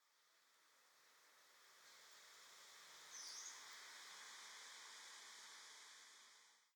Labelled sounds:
Yellow-browed Warbler (Phylloscopus inornatus)
- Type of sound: nocturnal flight call
- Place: Baix Camp (near Riudecols), Tarragona, Catalunya, Spain
- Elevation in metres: 320
- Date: 2020-10-08 20:00